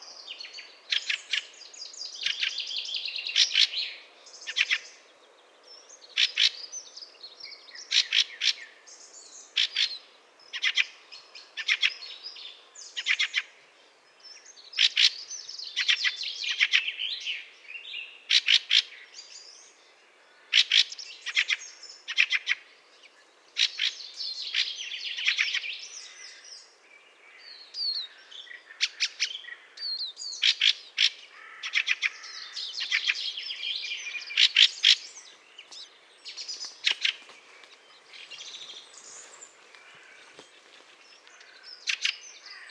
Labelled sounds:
Fieldfare (Turdus pilaris)
- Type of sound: song
- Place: Bellefontaine, Jura, Bourgogne-Franche-Comté, France
- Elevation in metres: 1200
- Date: 2021-03-30 10:00